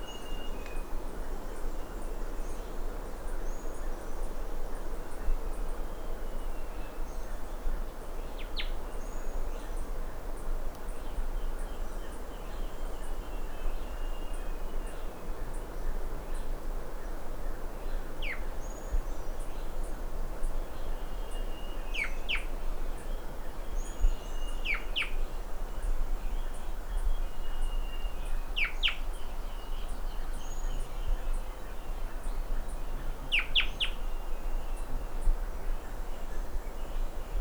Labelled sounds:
Rufous-breasted Antpitta (Grallaricula leymebambae)
- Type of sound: Call +subsong + alarm call